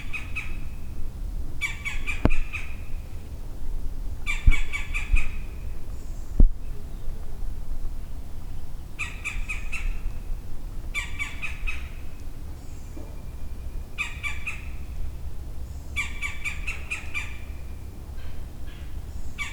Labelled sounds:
Red-bellied Woodpecker (Melanerpes carolinus)